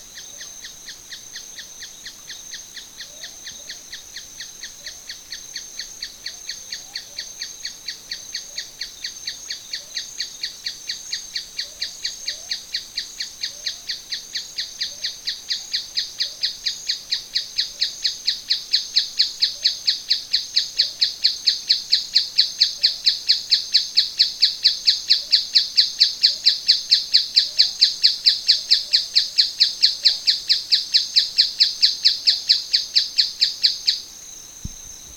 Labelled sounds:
Mouse-colored Tapaculo (Scytalopus speluncae)
- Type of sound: song